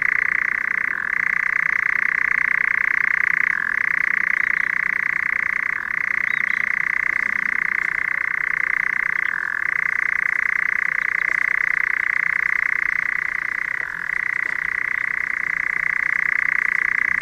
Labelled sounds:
European Nightjar (Caprimulgus europaeus)
- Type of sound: song